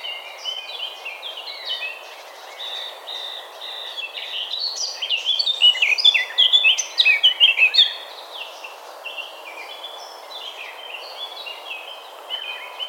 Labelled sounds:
Eurasian Blackcap (Sylvia atricapilla)
- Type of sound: song